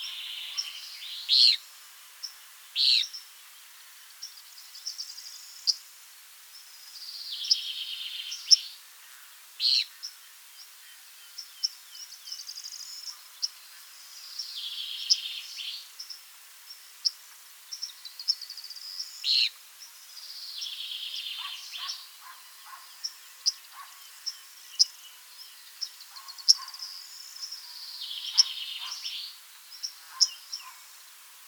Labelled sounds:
Corn Bunting (Emberiza calandra)
- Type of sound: call